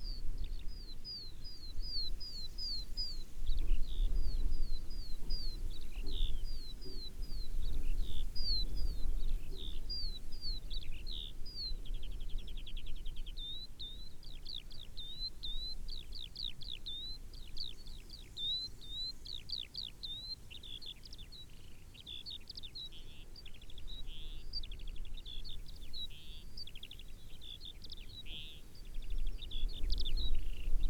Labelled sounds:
Eurasian Skylark (Alauda arvensis)
- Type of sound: song